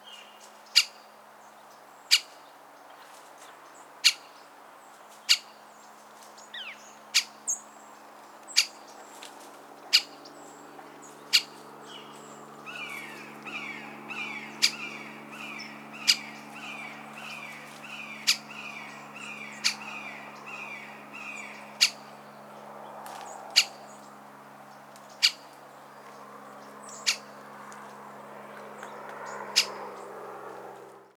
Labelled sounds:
California Thrasher (Toxostoma redivivum)
- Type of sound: call